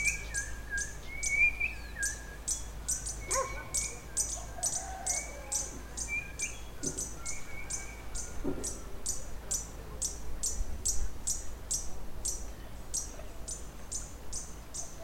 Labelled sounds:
Sparkling Violetear (Colibri coruscans)
- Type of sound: song